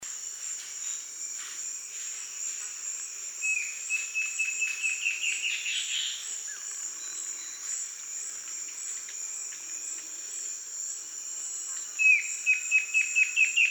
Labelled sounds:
Spix's Warbling Antbird (Hypocnemis striata)
- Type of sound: song
- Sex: female, male
- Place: Caxiuanã Scientific Station, Brazil
- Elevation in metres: 30
- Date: 2005-11-07 06:50
- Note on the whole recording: terra firme forest - several takes of a pair moving through open understory in a valley bottom